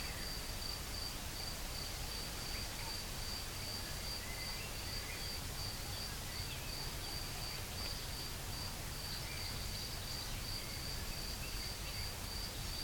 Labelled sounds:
Common Cuckoo (Cuculus canorus)
- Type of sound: song